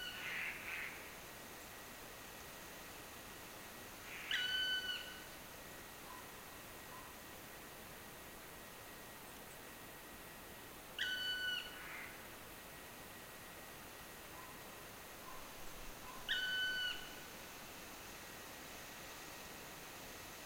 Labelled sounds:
Black Woodpecker (Dryocopus martius)
- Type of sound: call